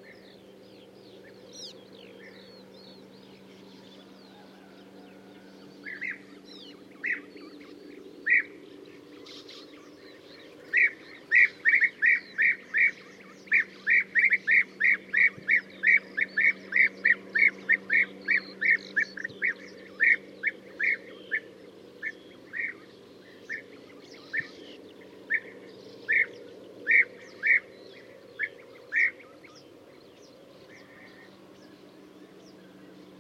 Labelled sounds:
European Bee-eater (Merops apiaster)
- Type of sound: call